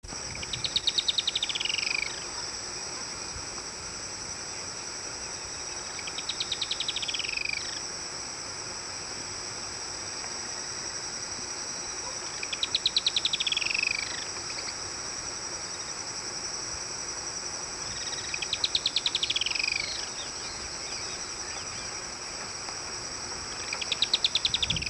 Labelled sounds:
Curve-billed Reedhaunter (Limnornis curvirostris)
- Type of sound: song
- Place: RPPN Pontal da Barra - Pelotas, Rio Grande do Sul, Brazil
- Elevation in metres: 0
- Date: 2008-03-02 08:10